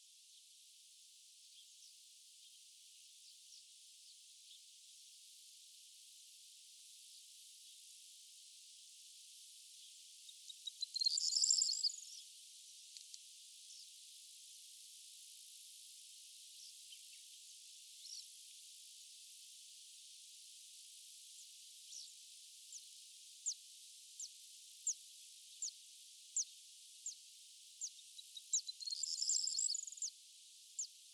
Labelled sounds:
Corn Bunting (Emberiza calandra)
- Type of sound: song